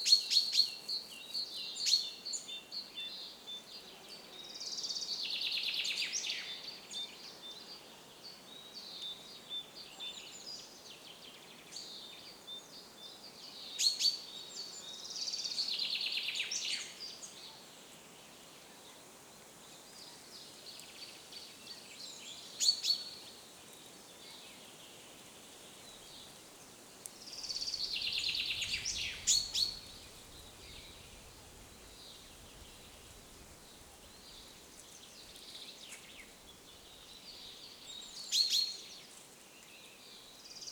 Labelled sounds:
Common Chaffinch (Fringilla coelebs)
- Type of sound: call